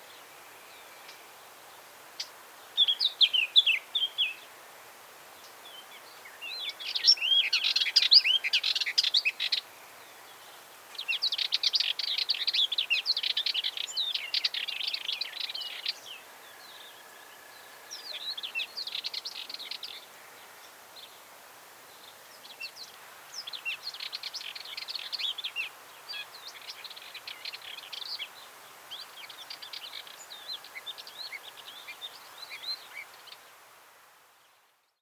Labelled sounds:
Sardinian Warbler (Curruca melanocephala)
- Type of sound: song